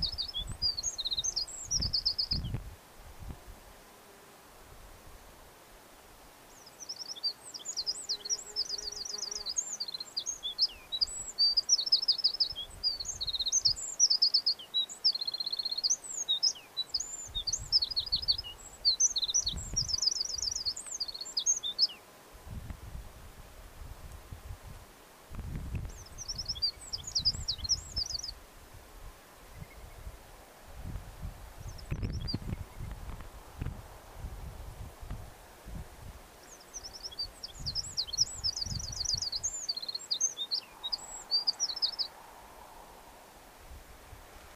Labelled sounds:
Eurasian Wren (Troglodytes troglodytes)
- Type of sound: song